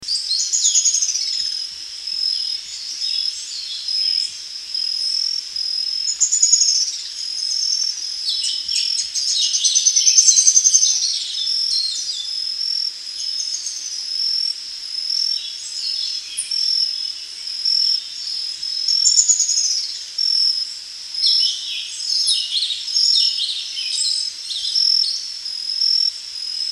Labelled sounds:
Streak-capped Spinetail (Cranioleuca hellmayri)
- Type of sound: song
- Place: El Campano, above Minca, Santa Marta Mountains, Colombia
- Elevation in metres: 1300
- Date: 2019-06-01 08:48
- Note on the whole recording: Bird not seen, ID not quite 100%, but thought to be this species